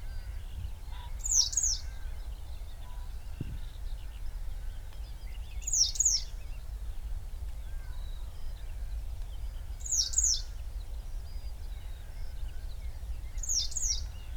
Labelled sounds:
Western Yellow Wagtail (Motacilla flava)